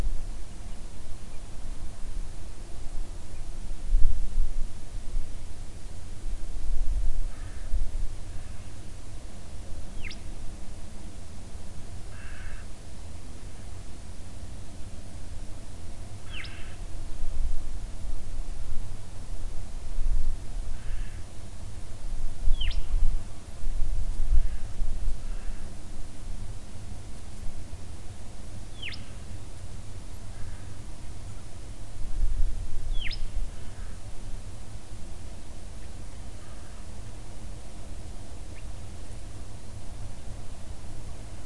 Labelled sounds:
Rufous Whistler (Pachycephala rufiventris)
- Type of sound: call
- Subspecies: rufiventris
- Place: Native Gap Conservation Reserve (near Anmatjere), Central Desert Shire, Northern Territory, Australia
- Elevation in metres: 650
- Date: 2017-05-16 07:56
- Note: From a longer ARU recording